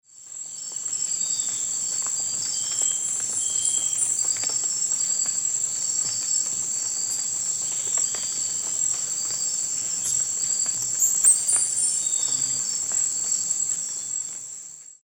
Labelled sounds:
Tooth-billed Hummingbird (Androdon aequatorialis)
- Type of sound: call, calls in flight
- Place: Esmeraldas: Playa de Oro, foothill zone ca. 7 km E of village, Río Santiago, Ecuador
- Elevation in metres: 60
- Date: 1997-08-15